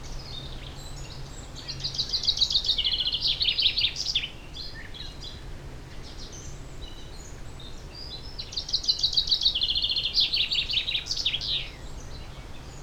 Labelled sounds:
Common Chaffinch (Fringilla coelebs)
- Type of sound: song
- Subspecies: coelebs
- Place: Ryedale District, (near Helperthorpe), North Yorkshire, England, United Kingdom
- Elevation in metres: 90
- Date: 2019-06-30 05:26